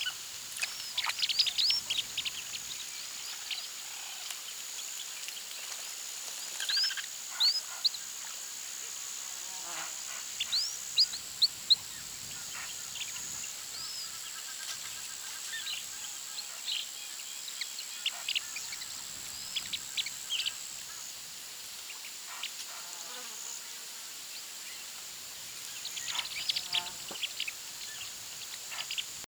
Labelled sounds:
Little Stint (Calidris minuta)
- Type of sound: flight call